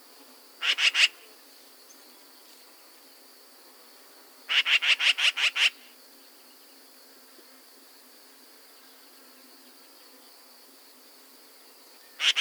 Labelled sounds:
Yellow-billed Magpie (Pica nuttalli)
- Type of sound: call